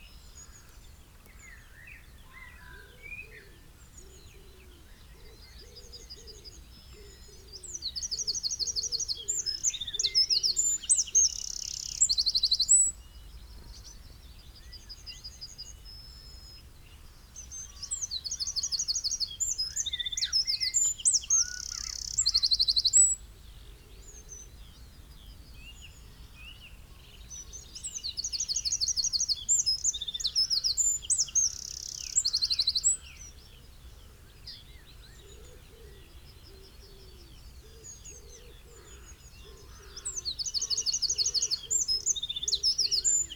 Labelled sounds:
Eurasian Wren (Troglodytes troglodytes)
- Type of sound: song